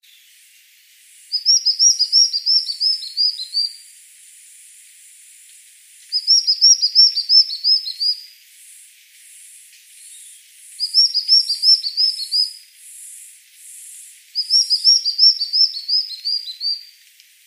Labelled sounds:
White-bibbed Antbird (Myrmoderus loricatus)
- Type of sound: song
- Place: Reserva Ecológica de Guapi Açu (REGUA), RJ, Brazil
- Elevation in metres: 30
- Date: 2015-08-27 10:30
- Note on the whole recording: after playback of it's own song